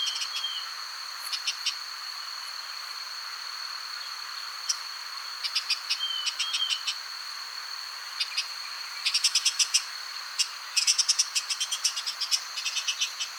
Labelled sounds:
Yellow-eyed Black Flycatcher (Melaenornis ardesiacus)